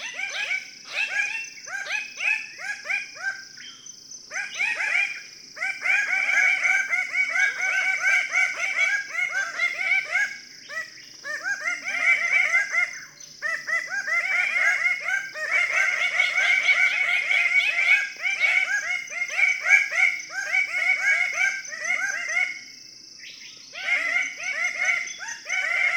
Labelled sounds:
Red Bird-of-paradise (Paradisaea rubra)
- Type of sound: song